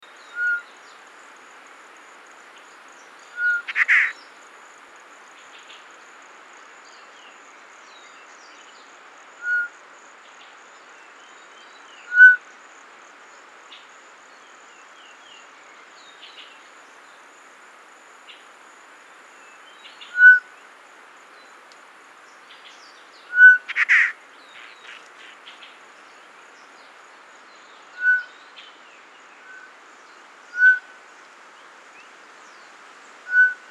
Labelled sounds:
Woodward's Batis (Batis fratrum)
- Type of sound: song
- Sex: male
- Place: Cape Vidal, Isimangaliso Wetland Park, South Africa
- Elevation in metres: 60
- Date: 2019-11-08 16:32